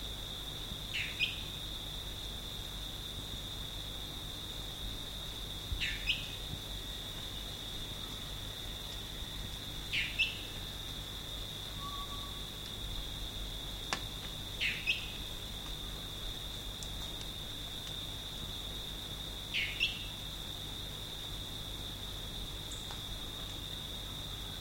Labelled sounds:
Dwarf Tyrant-Manakin (Tyranneutes stolzmanni)
- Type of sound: song